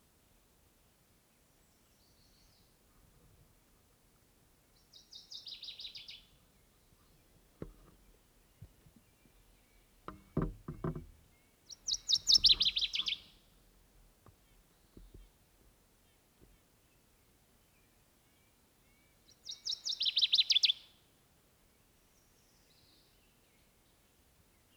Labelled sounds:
Northern Waterthrush (Parkesia noveboracensis)
- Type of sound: song